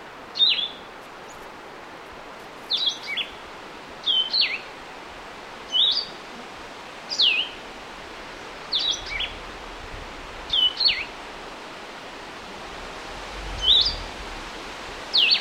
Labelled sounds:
Blue-headed Vireo (Vireo solitarius)
- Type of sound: song